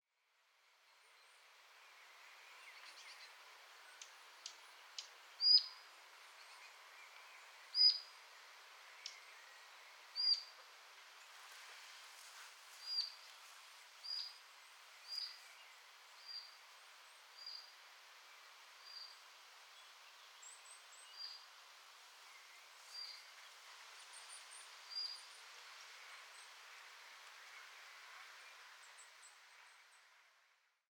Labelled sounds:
Collared Flycatcher (Ficedula albicollis)
- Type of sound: call
- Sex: male
- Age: adult
- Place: Kräppladalen, Stockholm, Stockholms län, Sweden
- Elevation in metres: 30
- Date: 2022-05-26 09:00
- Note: Call from adult male on brreding territory